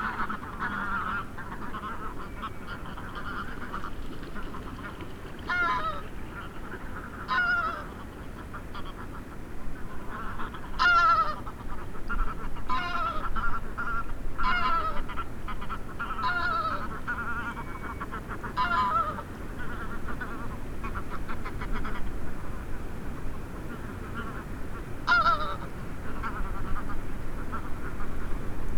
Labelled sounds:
Greylag Goose (Anser anser)